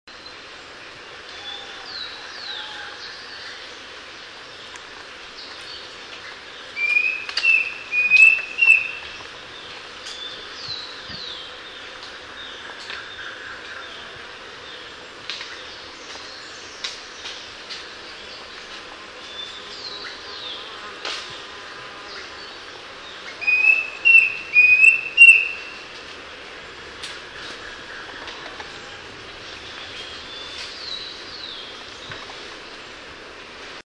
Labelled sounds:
Klaas's Cuckoo (Chrysococcyx klaas)
- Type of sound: song
- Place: Nyamibe Forest Central-East entrance, Ghana
- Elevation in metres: 190
- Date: 2016-01-16 14:15